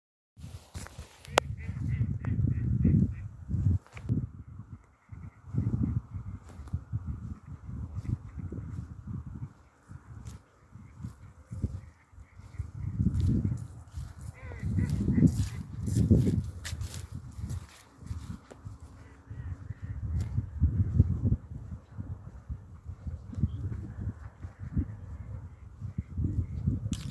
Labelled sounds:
Mallard (Anas platyrhynchos)
- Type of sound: call, flight call
- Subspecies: platyrhynchos
- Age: adult
- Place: Gmina Porąbka (near Porąbka), Bielsko County, Silesian Voivodeship, Poland
- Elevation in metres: 300
- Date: 2021-11-11 13:00
- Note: huge group of mallards on a reservoir